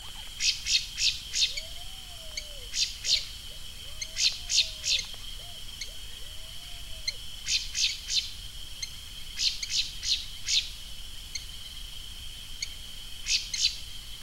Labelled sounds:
Pale-breasted Thrush (Turdus leucomelas)
- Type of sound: call
- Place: Serra da Canastra, Minas Gerais, Brazil
- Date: 2004-08-01 07:00
- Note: ID certainty 100%. (Archiv. tape 328 side B track 39 seq. C)